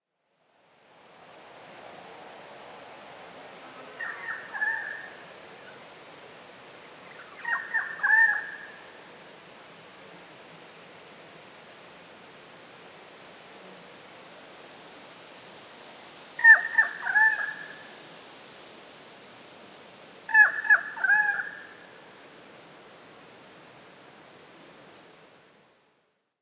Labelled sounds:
Pied Currawong (Strepera graculina)
- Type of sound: song
- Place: Mount Moffatt, Maranoa Regional, Queensland, Australia
- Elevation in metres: 650
- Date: 2018-08-22 10:00